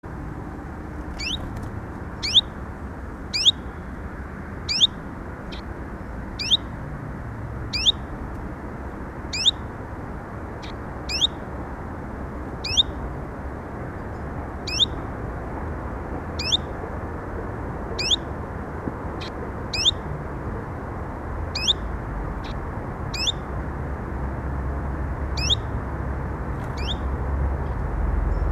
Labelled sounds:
Common Chiffchaff (Phylloscopus collybita)
- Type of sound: alarm call
- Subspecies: abietinus
- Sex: female
- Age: adult
- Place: Botanicheskiy sad (near Cheboksary), Gorod Cheboksary, Chuvashia, Russian Federation
- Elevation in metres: 180
- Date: 2021-08-01 10:00